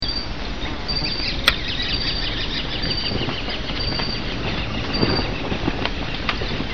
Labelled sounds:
Rusty-backed Spinetail (Cranioleuca vulpina)
- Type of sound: song
- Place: Andrew's Camp, Noel Kempff Mercado NP, Santa Cruz, Bolivia
- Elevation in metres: 200
- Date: 1994-03-07 5:50
- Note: At dawn. Dripping water